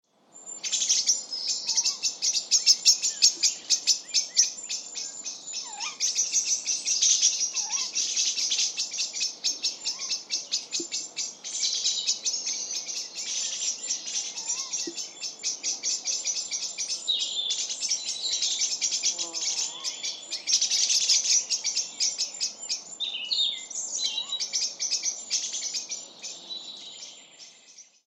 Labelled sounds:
Tawny Owl (Strix aluco)
- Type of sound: call
- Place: Castelo de Monterrei, Verín, Galicia, Spain
- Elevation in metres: 500
- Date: 2022-05-13 21:00
- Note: Contact calls of a pair between the alarm calls of a blackbird group